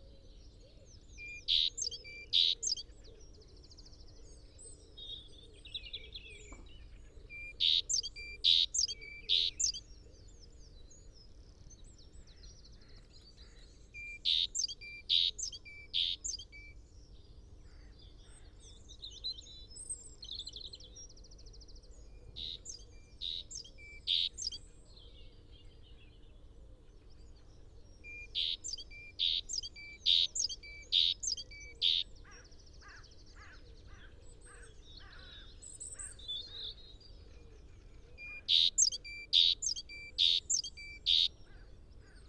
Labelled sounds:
Great Tit (Parus major)